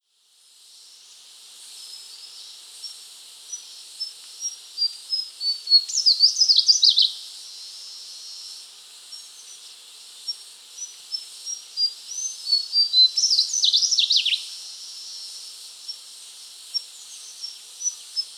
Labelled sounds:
Slaty-bellied Tesia (Tesia olivea)
- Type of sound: song
- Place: KM37.5 Jeep Track, Doi Inthanon National Park, Thailand
- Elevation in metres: 1700
- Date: 2021-03-26 10:04
- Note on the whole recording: Two individuals that have slightly different songs